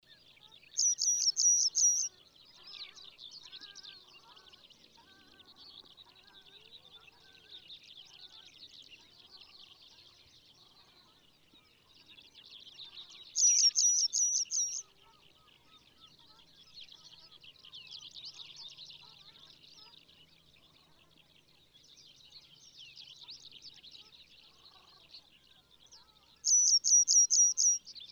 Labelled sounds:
Pallas's Reed Bunting (Emberiza pallasi)
- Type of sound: song
- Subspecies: lydiae
- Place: Terkhiin Tsagaan Nuur, Mongolia
- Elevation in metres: 2100
- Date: 2013-06-09 06:51